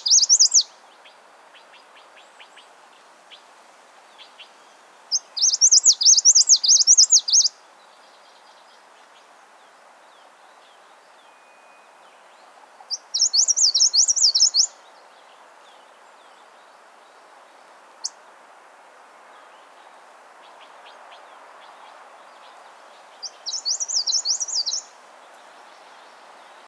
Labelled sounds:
Claudia's Leaf Warbler (Phylloscopus claudiae)
- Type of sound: song